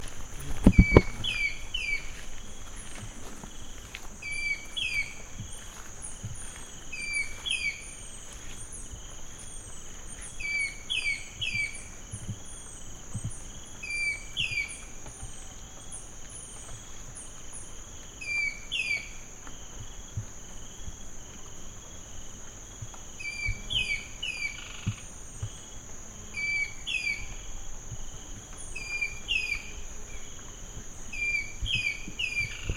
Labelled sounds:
Eastern Woodhaunter (Automolus subulatus)
- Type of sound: call, song
- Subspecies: subulatus
- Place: Maycu NR, Zamora Chinchipe, Ecuador
- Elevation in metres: 1000
- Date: 2020-01-31 11:25